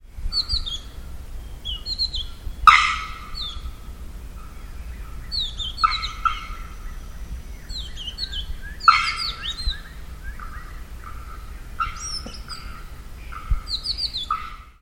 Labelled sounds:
Red-billed Pied Tanager (Lamprospiza melanoleuca)
- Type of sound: song
- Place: Cidelândia, Maranhão, Brazil
- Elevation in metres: 170
- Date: 2016-11-01 07:00